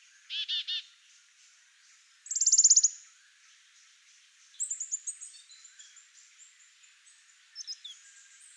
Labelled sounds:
Palawan Tit (Pardaliparus amabilis)
- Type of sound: call
- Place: Forest near Sabang, Puerto Princesa, Palawan, MIMAROPA, Philippines
- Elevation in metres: 90
- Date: 2016-05-10 14:30